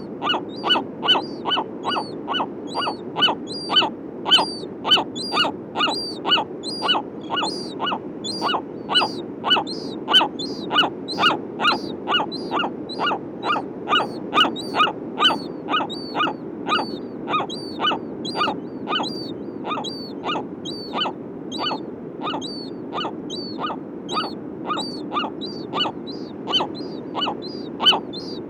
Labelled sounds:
Western Gull (Larus occidentalis)